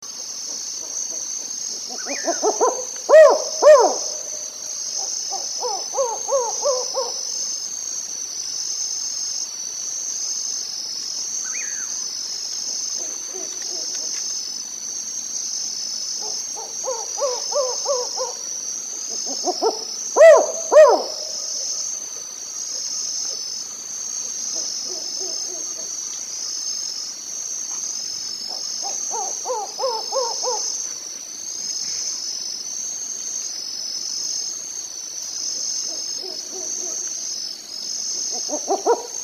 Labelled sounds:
Black-banded Owl (Strix huhula)
- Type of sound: song
- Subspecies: huhula
- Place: Poconé, Poconé, Mato Grosso, Brazil
- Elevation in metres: 120
- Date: 2010-08-16 07:00
- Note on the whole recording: Amazing evening it was that at Piuval Lodge. Both Black-banded and Mottled Owls sharing basically the same tree. Interesting to notice the relation these two species have when occur together in certain areas